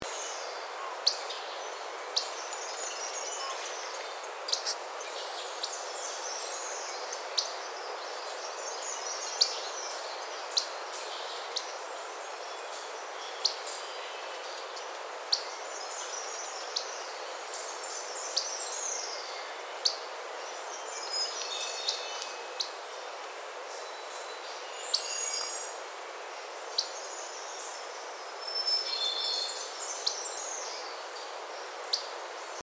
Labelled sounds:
Black-capped Flycatcher (Empidonax atriceps)
- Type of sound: call
- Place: Sendero Los Quetzales, Chiriqui Province, Panama
- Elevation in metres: 2300
- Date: 2009-03-22 09:00